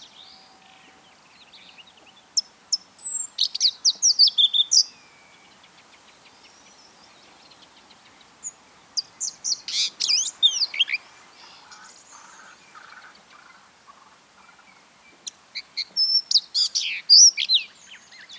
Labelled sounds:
Sabota Lark (Calendulauda sabota)
- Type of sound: song